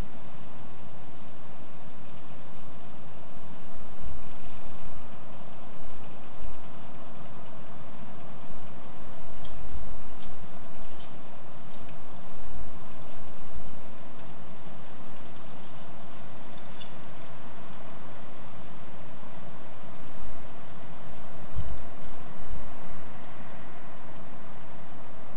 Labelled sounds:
Tawny Owl (Strix aluco)